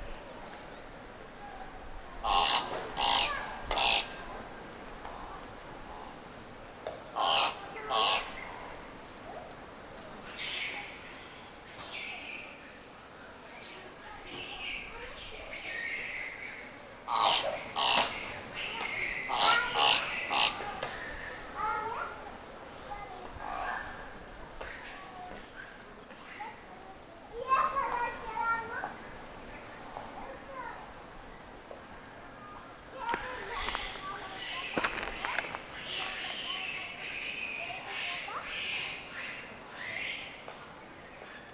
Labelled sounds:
Thick-billed Raven (Corvus crassirostris)
- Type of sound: song